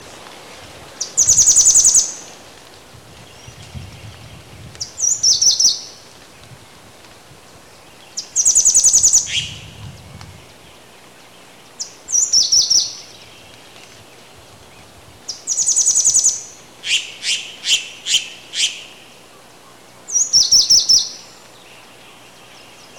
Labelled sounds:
Rufous-capped Brushfinch (Atlapetes pileatus)
- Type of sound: song
- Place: Cola de Caballo area, Nuevo Leon, Mexico
- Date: 2000-05-29 10:00
- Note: ID certainty 100%. (Archiv. tape 101 side A track 34 seq. A)